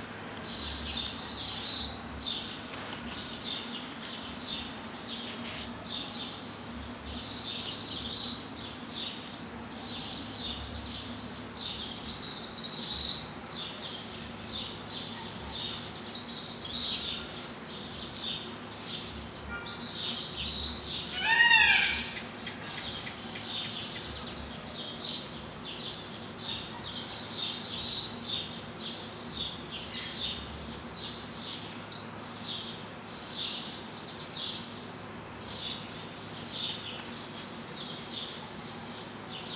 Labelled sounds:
Bananaquit (Coereba flaveola)